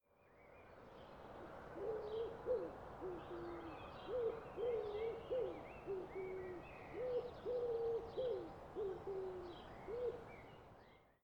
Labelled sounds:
Common Wood Pigeon (Columba palumbus)
- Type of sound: song
- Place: Panazol, Haute-Vienne, Nouvelle-Aquitaine, France
- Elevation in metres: 300
- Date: 2020-03-21 06:35